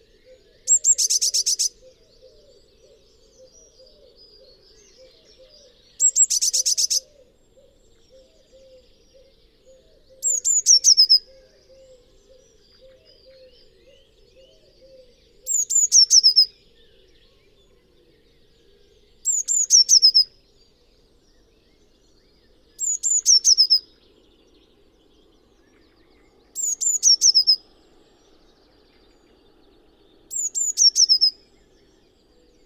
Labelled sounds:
Eurasian Blue Tit (Cyanistes caeruleus)
- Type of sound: call